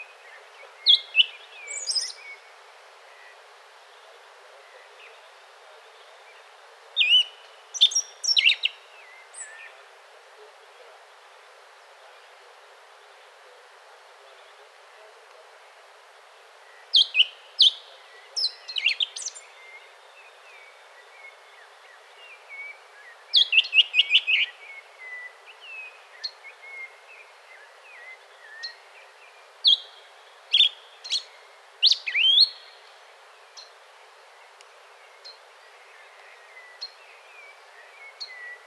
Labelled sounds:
Yellow-legged Thrush (Turdus flavipes)
- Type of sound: song